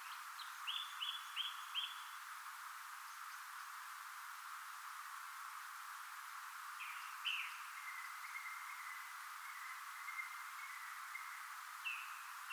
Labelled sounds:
Song Thrush (Turdus philomelos)
- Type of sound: song